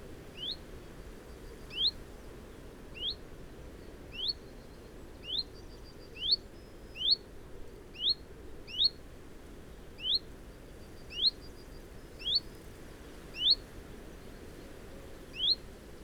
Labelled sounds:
Willow Warbler (Phylloscopus trochilus)